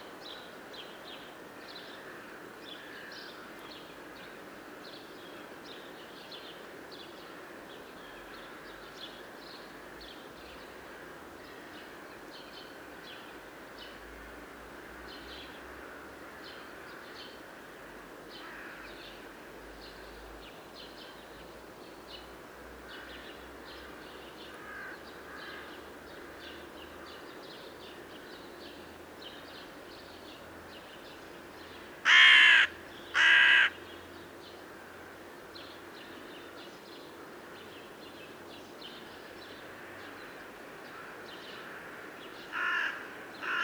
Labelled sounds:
Hooded Crow (Corvus cornix)
- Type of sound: flight call